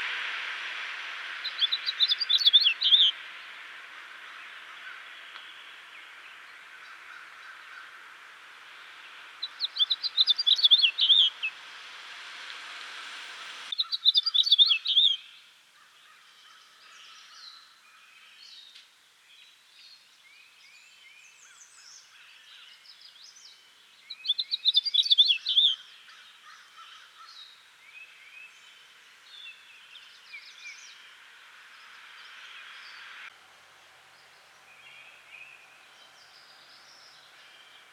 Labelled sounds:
House Finch (Haemorhous mexicanus)
- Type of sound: song